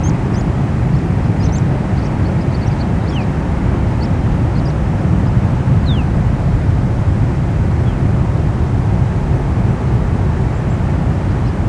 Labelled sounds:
Snow Bunting (Plectrophenax nivalis)
- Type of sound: flight call
- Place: Tory Island, County Donegal, County Donegal, Ireland
- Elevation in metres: 10
- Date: 2021-09-25 07:00